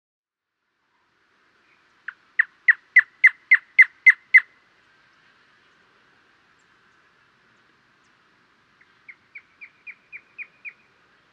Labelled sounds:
Sandy Gallito (Teledromas fuscus)
- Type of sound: song
- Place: West of Amaicha del Valle, Tucuman, Argentina
- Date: 2013-10-13 13:00